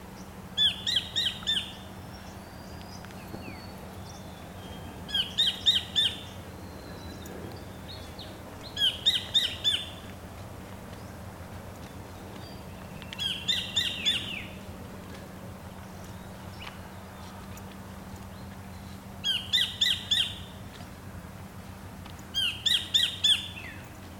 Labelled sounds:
Collared Kingfisher (Todiramphus chloris)
- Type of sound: call
- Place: BangPu Wetland Nature Trail, Thailand
- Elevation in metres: 0
- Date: 2019-06-15 07:30